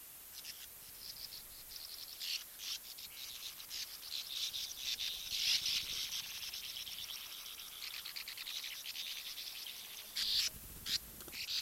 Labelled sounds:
Sand Martin (Riparia riparia)